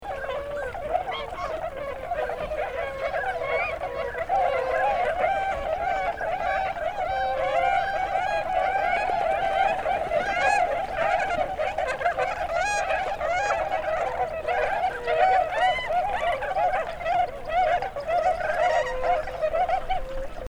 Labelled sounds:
Tundra Swan (Cygnus columbianus)
- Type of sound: call
- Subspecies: bewickii
- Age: adult
- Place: Stroud District, Gloucestershire, England, United Kingdom
- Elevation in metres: 10
- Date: 2021-12-22 09:30
- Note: Calls from flock of 60+ birds